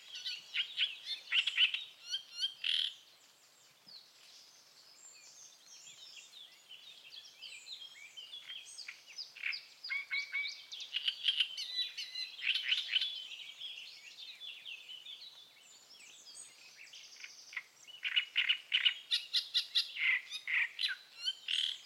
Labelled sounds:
Great Reed Warbler (Acrocephalus arundinaceus)
- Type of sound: song